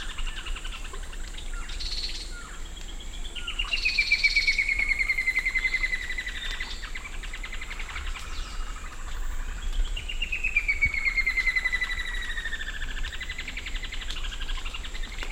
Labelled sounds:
Striped Woodcreeper (Xiphorhynchus obsoletus)